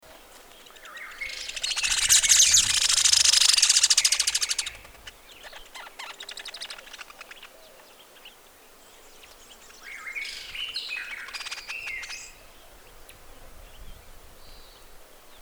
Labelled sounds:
White-throated Towhee (Melozone albicollis)
- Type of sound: call
- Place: Oaxaca, Teotitlan de Valle, Mexico
- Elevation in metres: 1800
- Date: 2015-03-30 08:20